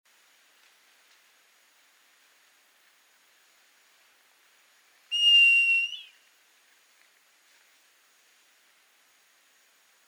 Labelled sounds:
Brown-winged Schiffornis (Schiffornis turdina)
- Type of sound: begging call
- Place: Estação Ecológica de Murici, Murici, Alagoas, Brazil
- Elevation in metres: 580
- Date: 2007-12-06 15:25
- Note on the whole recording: DCB 597-5B